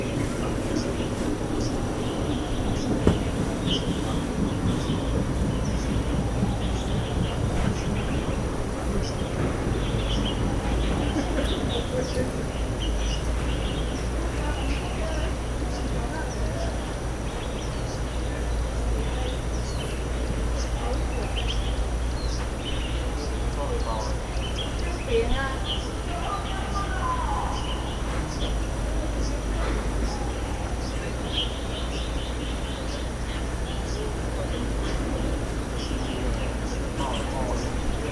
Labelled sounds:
Arctic Warbler (Phylloscopus borealis)
- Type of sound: call
- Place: Jiji Township (near Jiji), Nantou County, Taiwan Province, Taiwan
- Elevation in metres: 240